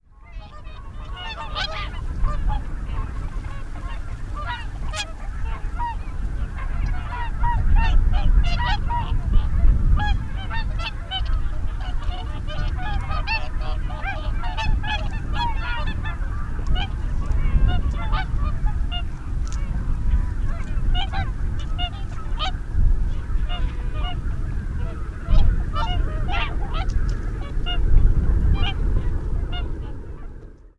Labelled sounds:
Whooper Swan (Cygnus cygnus)
- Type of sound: alarm call, call
- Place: Comuna Valea Nucarilor, Județul Tulcea, Romania
- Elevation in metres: 20
- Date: 2019-11-27 15:30